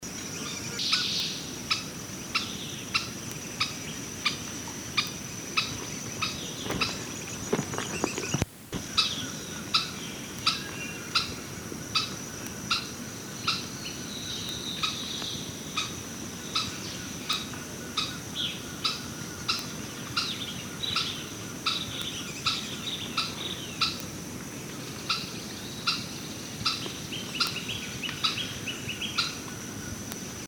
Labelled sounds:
Streaked Flycatcher (Myiodynastes maculatus)
- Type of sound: call
- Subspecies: chapmani
- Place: Manabí: Río Ayampe, Ecuador
- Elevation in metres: 25
- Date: 1990-12-30 06:55